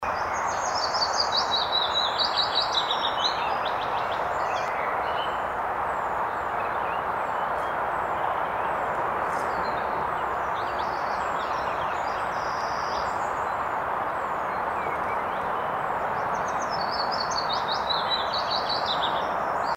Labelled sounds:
Willow Warbler (Phylloscopus trochilus)
- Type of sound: song
- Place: Pentland Hills, Edinburgh, Scotland, United Kingdom
- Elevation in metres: 220
- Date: 2013-05-10 09:30